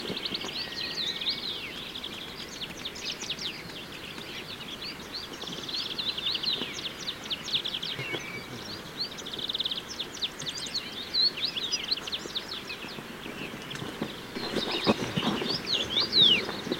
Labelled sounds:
Common Rosefinch (Carpodacus erythrinus)
- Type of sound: song
- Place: Gjerrild Nordstrand, Norddjurs Municipality, Central Denmark Region, Denmark
- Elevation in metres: 0
- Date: 2018-05-21 09:00